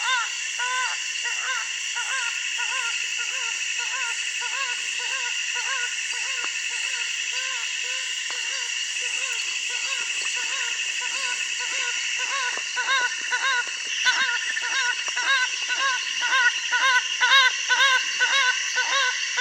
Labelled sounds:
Spot-breasted Ibis (Bostrychia rara)
- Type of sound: call